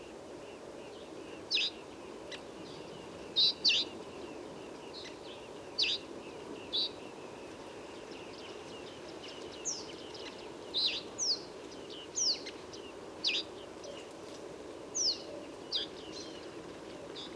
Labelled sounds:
Common Reed Bunting (Emberiza schoeniclus)
- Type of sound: call
- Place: Papes ezers, Latvia
- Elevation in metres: 0
- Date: 2005-10-18 10:34